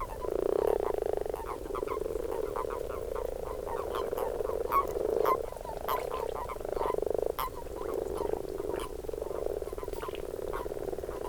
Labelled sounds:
Common Frog (Rana temporaria)
- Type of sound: advertisement call